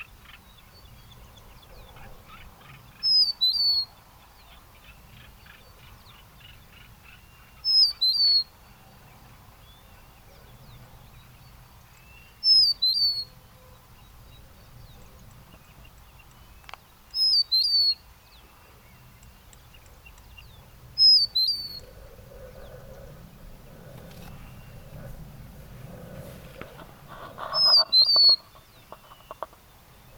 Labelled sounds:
Rufous-naped Lark (Mirafra africana)
- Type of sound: song